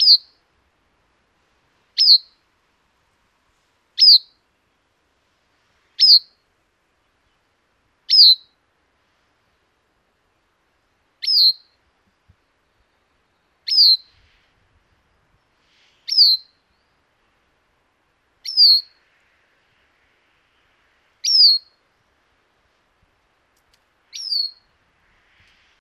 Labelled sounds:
Bicknell's Thrush (Catharus bicknelli)
- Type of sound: call